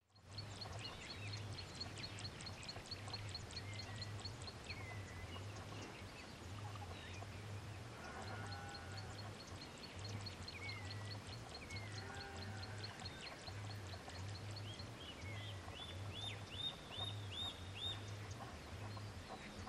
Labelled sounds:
Tawny-flanked Prinia (Prinia subflava)
- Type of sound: call
- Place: Mandegee farm, oloitoktok, Kenya
- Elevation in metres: 1500
- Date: 2021-01-02